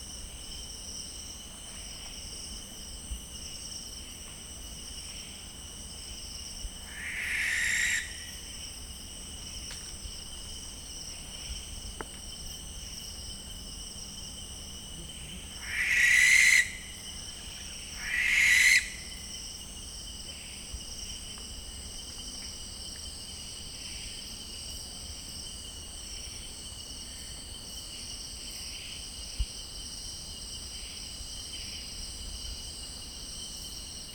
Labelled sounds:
Western Barn Owl (Tyto alba)
- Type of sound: call